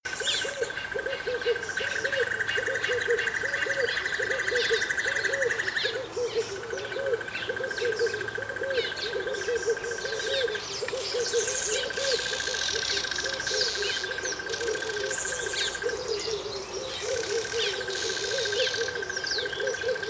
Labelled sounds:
Crested Barbet (Trachyphonus vaillantii)
- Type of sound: call
- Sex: female, male
- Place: Cradock, Stormberg District, Eastern Cape, South Africa
- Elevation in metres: 1000
- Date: 2015-08-01 08:00
- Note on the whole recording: A trio of Crested Barbets (one male, two females) calling in response to our use of playback. This is a rare bird in the Eastern Cape province of South Africa. They are resident within a garden on the farm at which they were seen